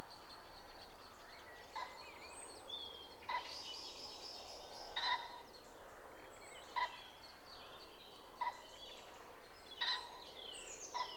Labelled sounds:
Common Pheasant (Phasianus colchicus)
- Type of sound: call
- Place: Arrondissement d'Abbeville (near Oneux), Somme, Hauts-de-France, France
- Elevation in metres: 70
- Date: 2021-03-09 19:01